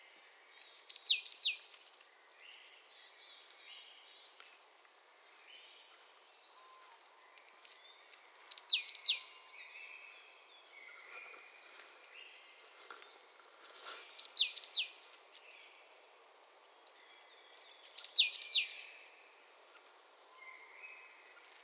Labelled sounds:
Marsh Tit (Poecile palustris)
- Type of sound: song
- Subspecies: palustris
- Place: Włodawa (near Wlodawa), włodawski, lubelskie, Poland
- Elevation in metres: 170
- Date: 2019-03-20 09:00